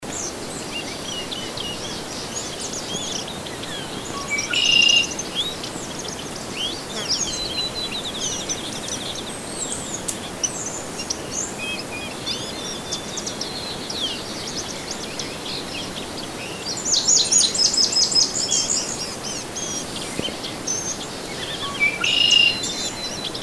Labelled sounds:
Blue-grey Gnatcatcher (Polioptila caerulea)
- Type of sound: song
- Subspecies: caerulea
- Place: Seven Islands Wildlife Refuge, Knoxville, Tennessee, United States
- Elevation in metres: 100
- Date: 2010-05-30
- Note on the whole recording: Very soft song given from the nest